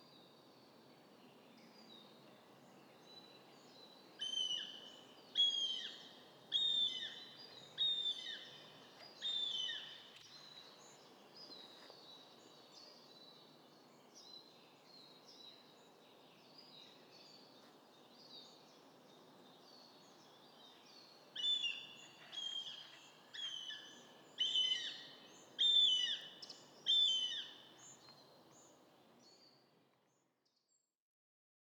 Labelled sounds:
Northern Goshawk (Accipiter gentilis)
- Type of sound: begging call